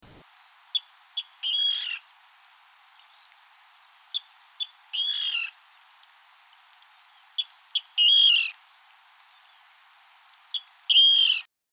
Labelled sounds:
Water Rail (Rallus aquaticus)
- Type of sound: Song
- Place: Shetland, United Kingdom
- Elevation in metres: 20
- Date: 2009-06-11